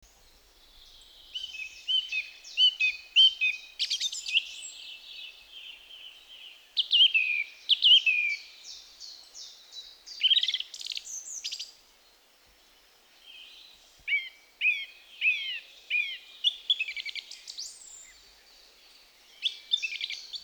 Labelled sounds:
Song Thrush (Turdus philomelos)
- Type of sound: song
- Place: Voulaines-les-Templiers, Côte-d'Or, Burgandy, France
- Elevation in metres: 280
- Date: 1993-05-30 08:00